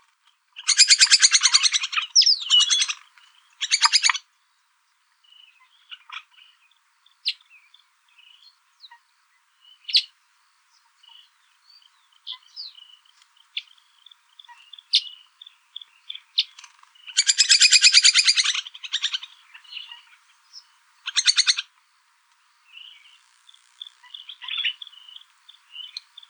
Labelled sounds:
Cardinal Woodpecker (Dendropicos fuscescens)
- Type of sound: call
- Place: Klerksdorp, Southern DC, North West, South Africa
- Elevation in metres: 1500
- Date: 2018-12-02 07:00